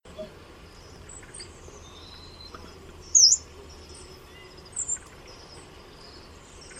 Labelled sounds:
Yellow-browed Warbler (Phylloscopus inornatus)
- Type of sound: call
- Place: Arrondissement de Lorient (near Hoëdic), Morbihan, Brittany, France
- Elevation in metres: 10
- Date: 2022-10-20 09:30